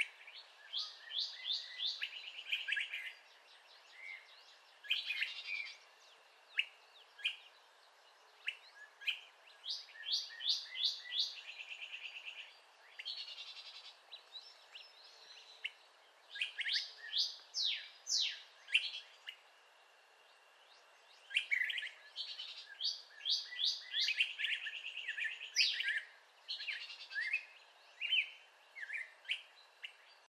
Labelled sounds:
Brown-crested Flycatcher (Myiarchus tyrannulus)
- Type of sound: call